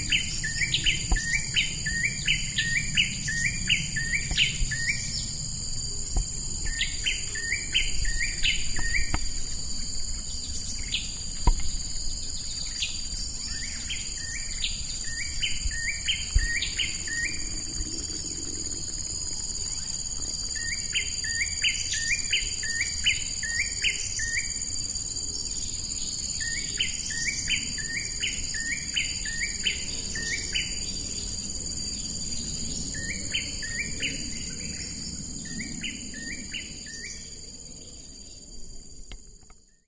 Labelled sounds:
Rufous-tailed Tailorbird (Orthotomus sericeus)
- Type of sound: song